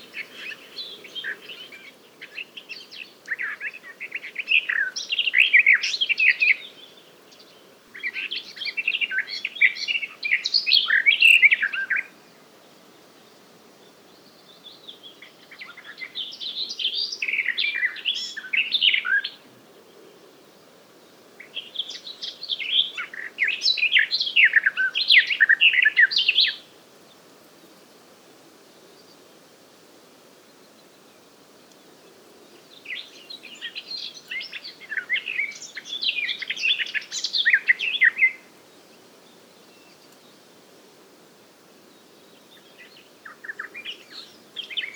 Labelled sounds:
Garden Warbler (Sylvia borin)
- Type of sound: song